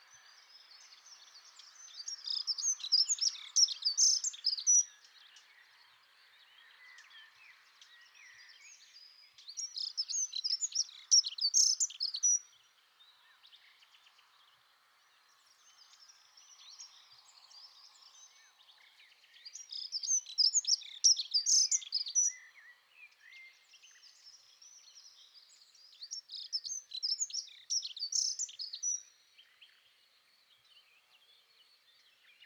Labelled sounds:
Dunnock (Prunella modularis)
- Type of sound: song